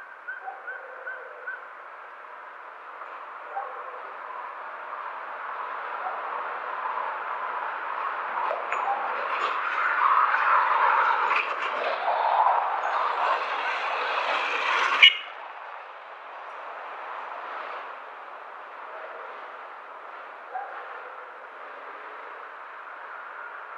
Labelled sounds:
Ferruginous Pygmy Owl (Glaucidium brasilianum)
- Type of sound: song